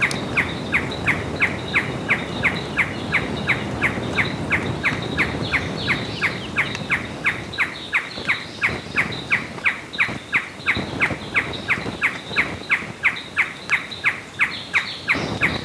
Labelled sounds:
Rufous-vented Tapaculo (Scytalopus femoralis)
- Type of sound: song